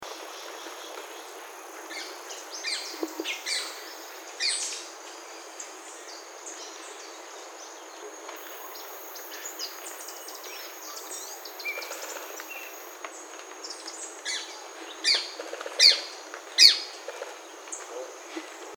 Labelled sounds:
Red-rumped Woodpecker (Veniliornis kirkii)
- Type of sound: song
- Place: Distrito Metropolitano de Quito, Pichincha, Ecuador
- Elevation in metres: 1900
- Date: 2014-07-08 10:30